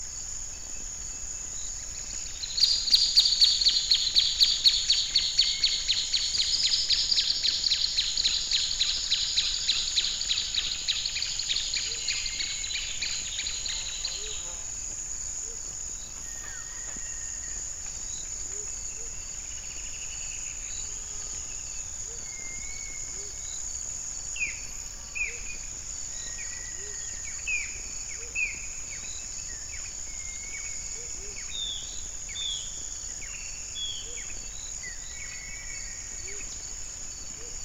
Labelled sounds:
Plain Thornbird (Phacellodomus inornatus)
- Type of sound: song
- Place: Canoabo area, Carabobo 200 -, Venezuela
- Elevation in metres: 300
- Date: 1997-12-23 07:00